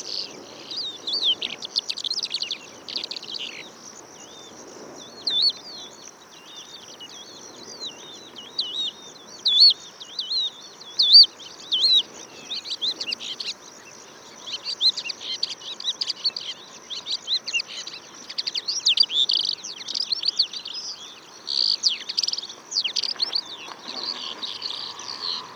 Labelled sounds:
Calandra Lark (Melanocorypha calandra)
- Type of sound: song